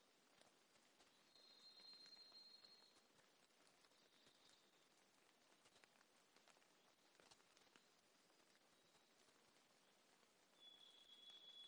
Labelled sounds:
Varied Thrush (Ixoreus naevius)
- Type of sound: song